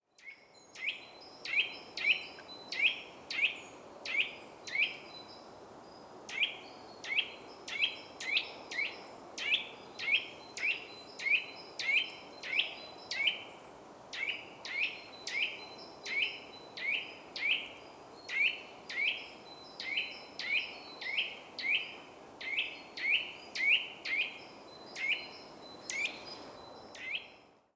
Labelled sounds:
Eurasian Nuthatch (Sitta europaea)
- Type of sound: call
- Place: ROD Browarnik (near Tychy), Tychy, śląskie, Poland
- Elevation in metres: 260
- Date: 2021-03-01 17:18